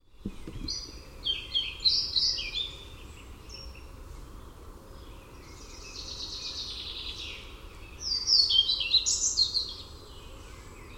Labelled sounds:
European Pied Flycatcher (Ficedula hypoleuca)
- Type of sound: song
- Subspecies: hypoleuca
- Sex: male
- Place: Route de la Reine, Le Gros Fouteau, Fontainebleau, Seine-et-Marne, Île-de-France, France
- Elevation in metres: 150
- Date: 2020-05-03 07:30
- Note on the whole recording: Recorded on International Dawn Chorus Day, with much background stereo mixed into the mono signal (Wildtronics parabolic microphone)